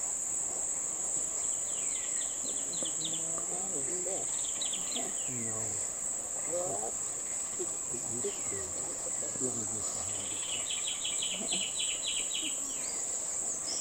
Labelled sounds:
Black-browed Triller (Lalage atrovirens)
- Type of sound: flight call
- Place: Karawari Lodge, East Sepik Province, Papua New Guinea
- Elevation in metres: 50
- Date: 2017-09-30 11:00
- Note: Flew into flowering tree at airstrip